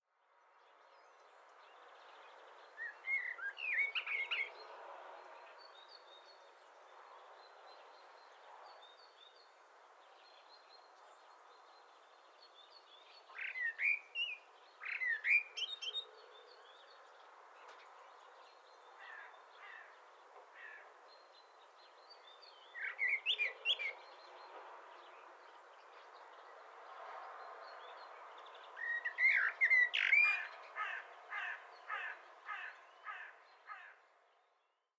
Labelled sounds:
Common Blackbird (Turdus merula)
- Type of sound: song
- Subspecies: merula
- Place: Hochdorf / Enz, Baden-Württemberg, Germany
- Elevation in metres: 360
- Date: 2022-03-20 08:50